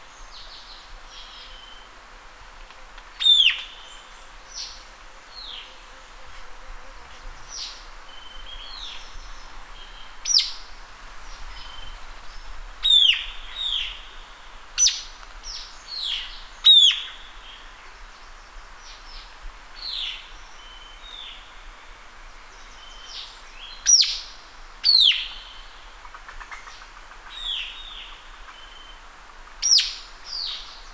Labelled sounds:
White-capped Tanager (Sericossypha albocristata)
- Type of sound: call